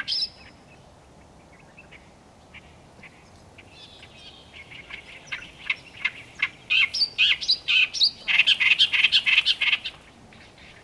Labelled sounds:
Clamorous Reed Warbler (Acrocephalus stentoreus)
- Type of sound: song